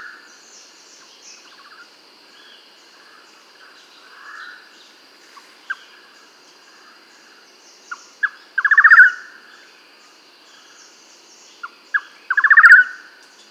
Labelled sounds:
Golden-naped Barbet (Psilopogon pulcherrimus)
- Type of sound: song